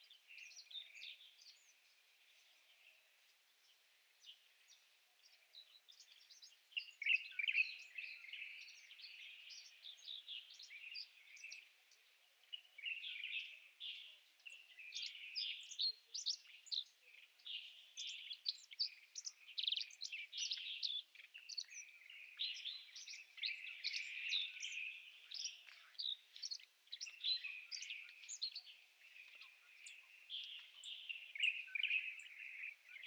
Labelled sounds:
Black-faced Bunting (Emberiza spodocephala)
- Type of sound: subsong